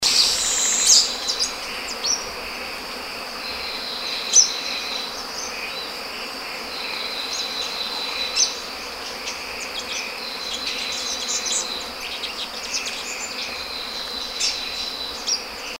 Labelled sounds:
Bannerman's Weaver (Ploceus bannermani)
- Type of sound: call, song
- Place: Mount Oku, Bamenda Highlands, Cameroon
- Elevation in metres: 2200
- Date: 2012-04-05
- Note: A pair moving through the upper canopy of trees in open forest with a small mixed canopy flock, end of a song phrase at the beginning